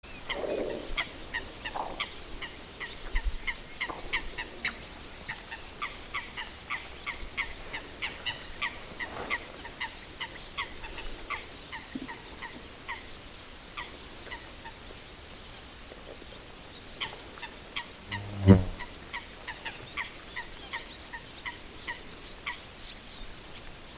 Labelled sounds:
Eurasian Coot (Fulica atra)
- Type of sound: call
- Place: Staroye Kotyakovo, Batyrevskiy rayon, Chuvash Republic, Russian Federation
- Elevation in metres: 170
- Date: 2014-07-24 05:00